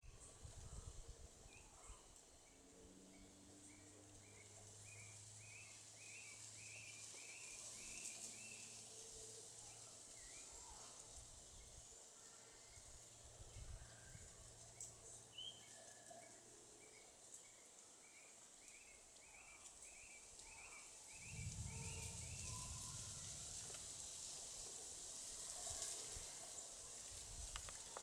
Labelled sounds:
Bright-rumped Attila (Attila spadiceus)
- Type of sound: song
- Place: Bosque de Cinquera, El Salvador
- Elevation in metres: 440
- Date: 2015-04-02 17:00